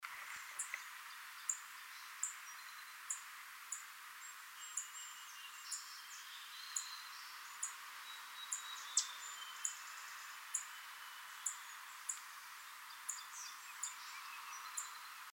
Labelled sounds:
Chipping Sparrow (Spizella passerina)
- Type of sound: call
- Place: Paint Creek Trail--Adams to Kern, Oakland County, Michigan, United States
- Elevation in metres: 280
- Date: 2016-06-09 08:00